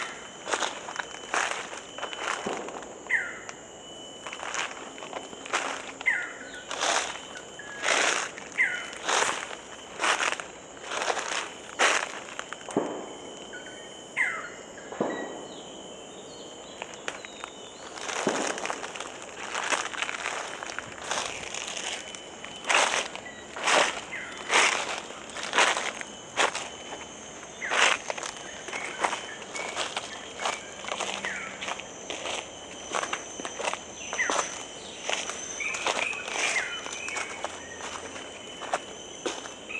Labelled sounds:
Greater Racket-tailed Drongo (Dicrurus paradiseus)